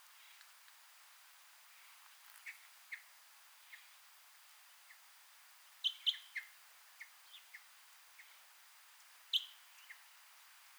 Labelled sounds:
Red Crossbill (Loxia curvirostra)